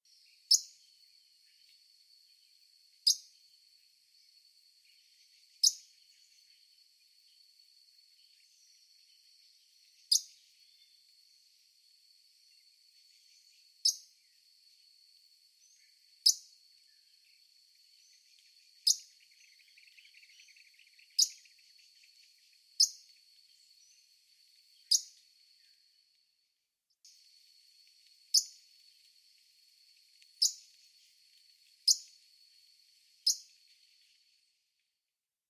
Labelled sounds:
Yellow-lored Tody-Flycatcher (Todirostrum poliocephalum)
- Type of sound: call
- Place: Reserva Ecológica de Guapi Açu (REGUA), RJ, Brazil
- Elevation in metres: 30
- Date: 2015-09-05 16:30